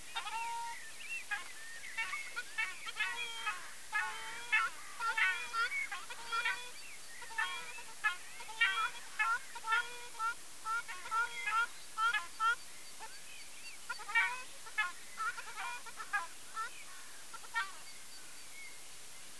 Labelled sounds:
Ruddy Shelduck (Tadorna ferruginea)